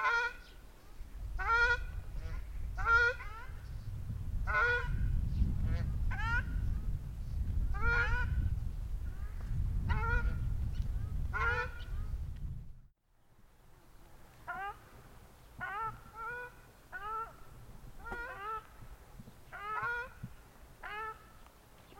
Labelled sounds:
Ruddy Shelduck (Tadorna ferruginea)